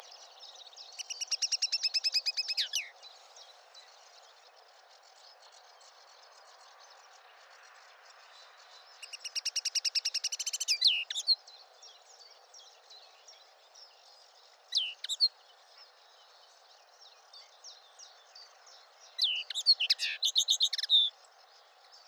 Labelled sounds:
Common Linnet (Linaria cannabina)
- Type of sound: call, song
- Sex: male
- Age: adult
- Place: Réserve de Saint Samson (near Saint-Samson), Calvados, Normandie, France
- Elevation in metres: 0
- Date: 2024-04-08 09:48